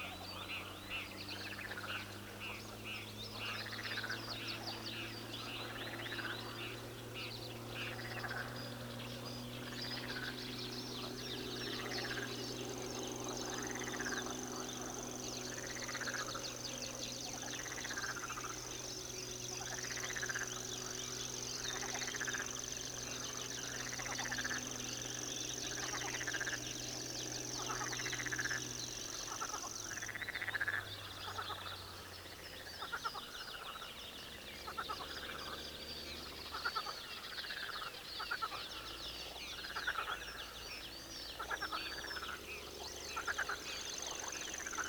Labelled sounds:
Common Grasshopper Warbler (Locustella naevia)
- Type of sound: song